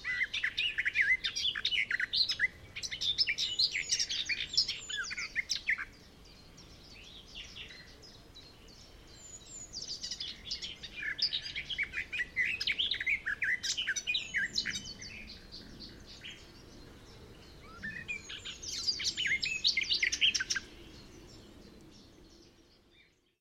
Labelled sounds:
Garden Warbler (Sylvia borin)
- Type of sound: song